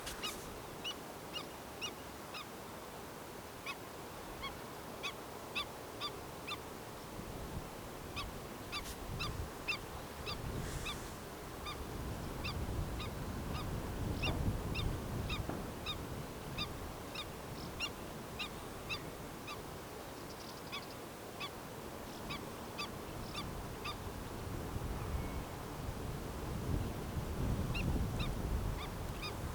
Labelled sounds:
Black-winged Stilt (Himantopus himantopus)
- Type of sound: call
- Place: Cabanas de Tavira (near Cabanas), Tavira, Faro, Portugal
- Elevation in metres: 0
- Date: 2019-07-17 10:05